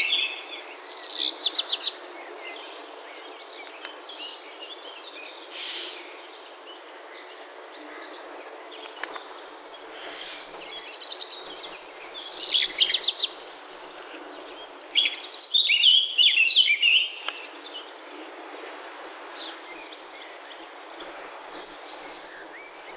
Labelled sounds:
Black Redstart (Phoenicurus ochruros)
- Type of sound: song